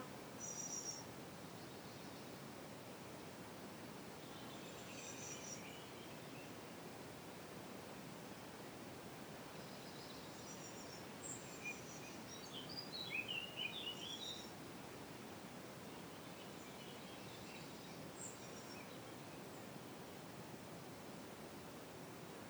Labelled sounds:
Great Tit (Parus major)
- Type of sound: begging call